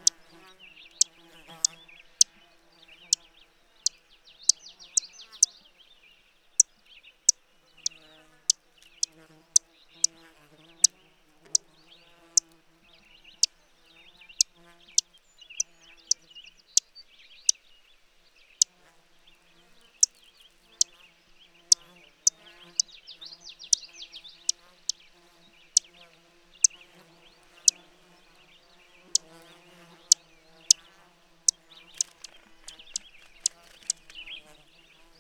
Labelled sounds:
LeConte's Sparrow (Ammospiza leconteii)
- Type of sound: call